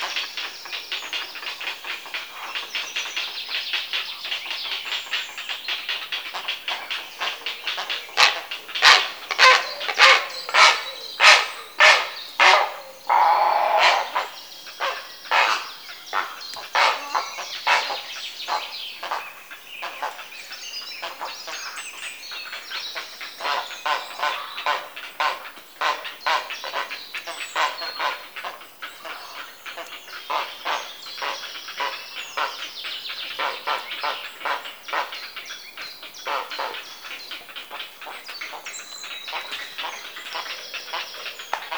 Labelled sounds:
Grey Heron (Ardea cinerea)